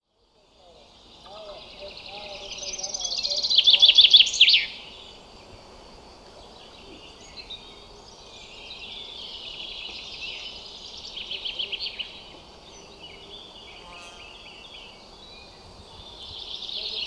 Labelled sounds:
Common Chaffinch (Fringilla coelebs)
- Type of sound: song
- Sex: male
- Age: adult
- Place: Pisogne, Provincia di Brescia, Lombardia, Italy
- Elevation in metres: 1300
- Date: 2021-06-25 09:08